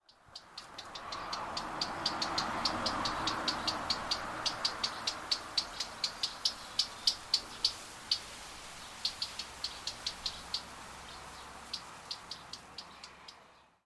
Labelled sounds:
Common Redstart (Phoenicurus phoenicurus)
- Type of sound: call, "tick"
- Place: Villa Mattoni, TE, Italy
- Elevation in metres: 260
- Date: 2021-07-03 20:30